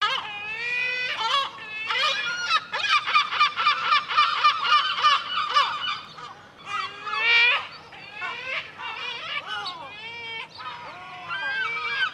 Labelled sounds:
Lesser Black-backed Gull (Larus fuscus)
- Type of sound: song
- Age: adult
- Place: Mont Saint-Michel, Manche, Normandy, France
- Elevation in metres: 0
- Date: 2022-06-22 10:00